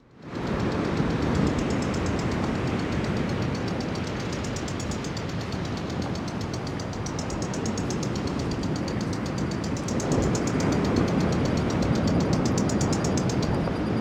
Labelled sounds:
Wren-like Rushbird (Phleocryptes melanops)
- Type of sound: song
- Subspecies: brunnescens
- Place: Humedal Huahualca, Peru
- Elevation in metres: 0
- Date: 2019-12-18 07:00